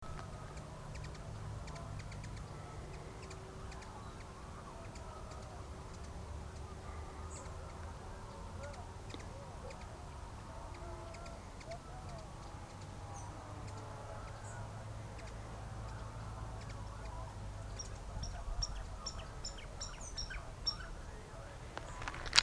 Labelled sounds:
Ruby-throated Hummingbird (Archilochus colubris)
- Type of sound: flight call
- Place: Laguna Villa Royal, Caserío La Paz, Honduras
- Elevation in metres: 1000
- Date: 2016-10-31 08:00